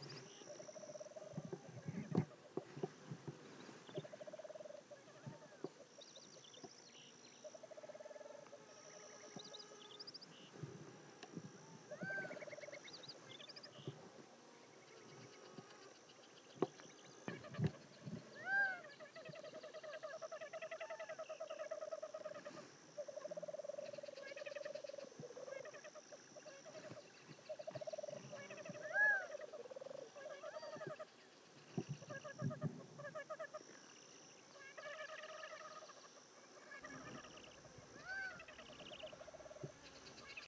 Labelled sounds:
Lesser Nighthawk (Chordeiles acutipennis)